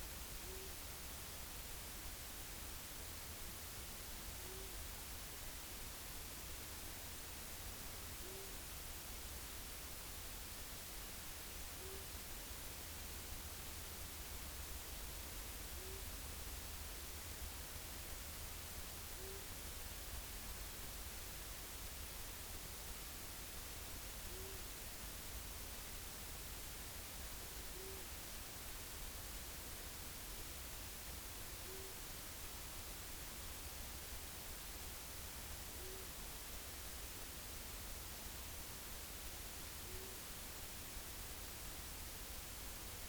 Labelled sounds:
Long-eared Owl (Asio otus)
- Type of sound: song